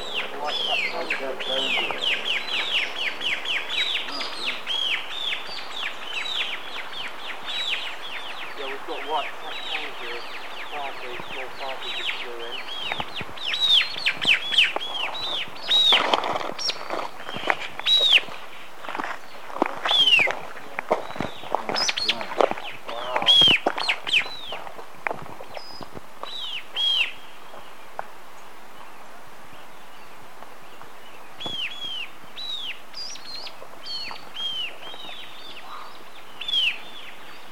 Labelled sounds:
White-capped Tanager (Sericossypha albocristata)
- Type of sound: call